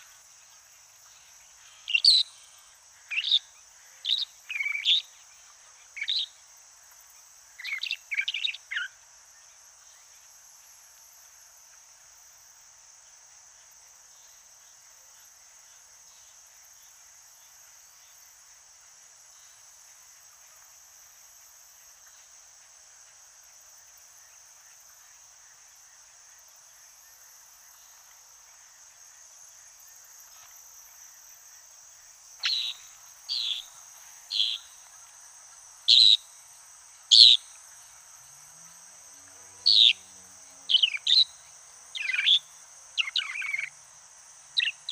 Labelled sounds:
Loggerhead Shrike (Lanius ludovicianus)
- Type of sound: song